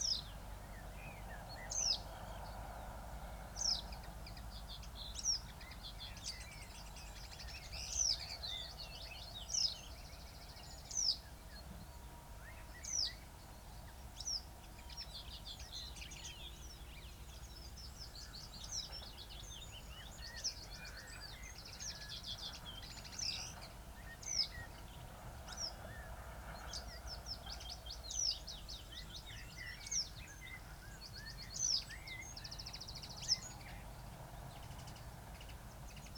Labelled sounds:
Western Yellow Wagtail (Motacilla flava)